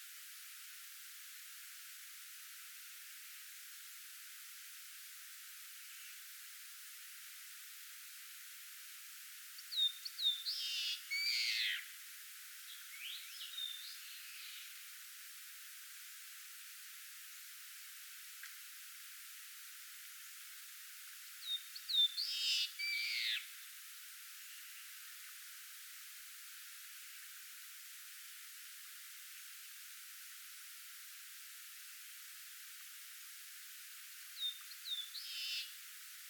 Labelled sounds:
Long-tailed Meadowlark (Leistes loyca)
- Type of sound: song